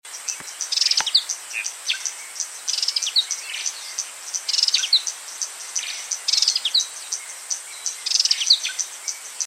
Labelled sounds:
Purple-banded Sunbird (Cinnyris bifasciatus)
- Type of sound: song
- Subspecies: microrhynchus
- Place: Mkuze Game Reserve, South Africa
- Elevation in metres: 200
- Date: 2010-01-03 14:34